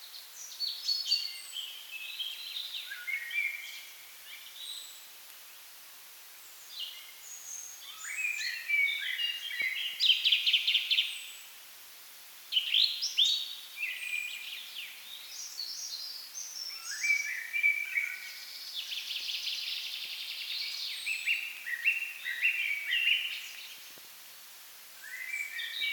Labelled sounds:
Mistle Thrush (Turdus viscivorus)
- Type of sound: song
- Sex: male
- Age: adult
- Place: Bratina, Općina Pisarovina, Zagreb County, Croatia
- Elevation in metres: 200
- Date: 2022-04-18 08:30